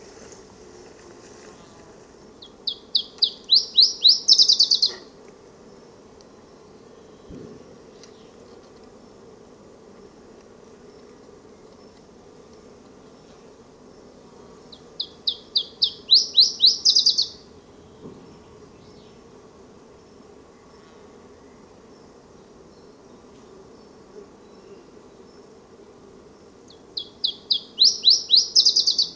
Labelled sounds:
Iberian Chiffchaff (Phylloscopus ibericus)
- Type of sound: song
- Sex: male
- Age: adult
- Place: Arrondissement de Confolens (near Raix), Charente, Nouvelle-Aquitaine, France
- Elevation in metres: 130
- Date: 2023-05-05 18:00